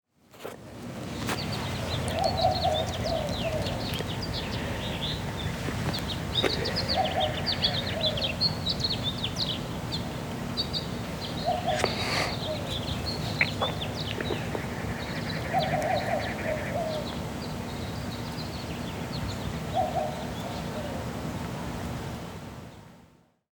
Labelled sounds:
House Finch (Haemorhous mexicanus)
- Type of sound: song
- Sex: male
- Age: adult
- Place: Todos Santos, La Paz, Baja California Sur, Mexico
- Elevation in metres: 20
- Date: 2023-02-23 8:13
- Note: natural vocalization from a waist high bush